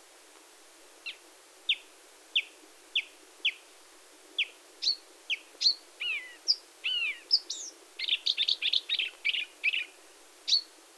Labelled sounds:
Marsh Warbler (Acrocephalus palustris)
- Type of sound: song